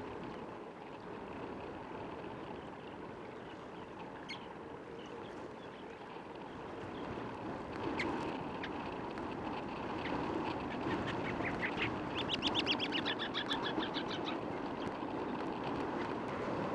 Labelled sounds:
Sanderling (Calidris alba)
- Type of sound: song